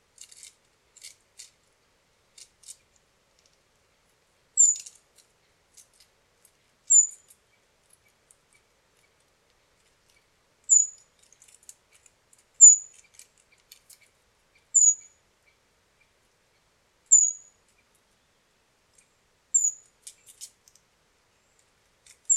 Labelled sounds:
Eurasian Treecreeper (Certhia familiaris)
- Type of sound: call